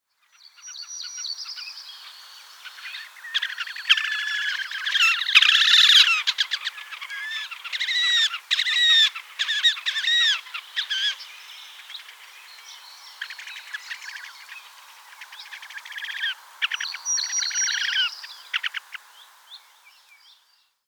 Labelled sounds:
Horned Grebe (Podiceps auritus)
- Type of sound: song
- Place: Hammervatnet, Levanger, Nord-Trøndelag, Norway
- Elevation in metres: 30
- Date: 2015-05-14 10:00